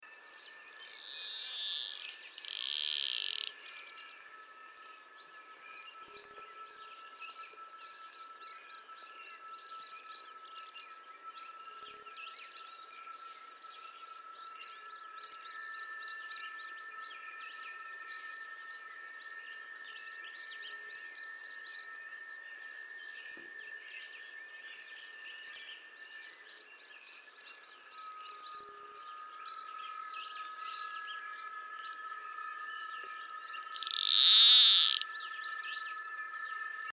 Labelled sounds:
White-tipped Plantcutter (Phytotoma rutila)
- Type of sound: song
- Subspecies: angustirostris
- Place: Reserva Paraba Frente Roja (Armonia), Departamento de Cochabamba, Bolivia
- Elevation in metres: 1500
- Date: 2021-11-20 05:18